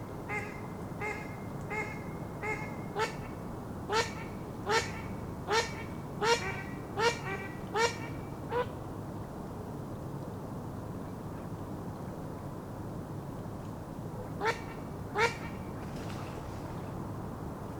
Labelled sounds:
Mallard (Anas platyrhynchos)
- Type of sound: autumn call